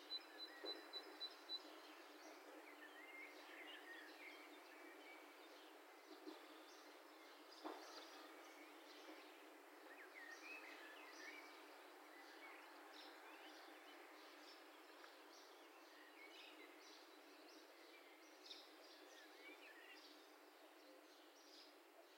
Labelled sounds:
House Sparrow (Passer domesticus)